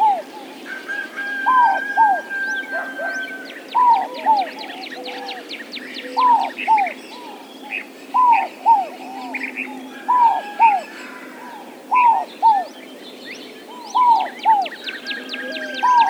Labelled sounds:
Inca Dove (Columbina inca)